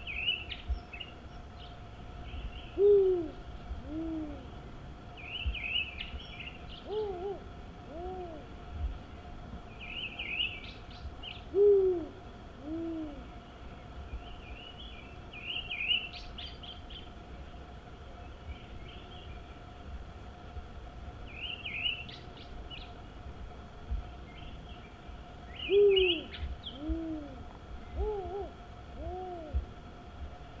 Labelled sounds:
Spotted Eagle-Owl (Bubo africanus)
- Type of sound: call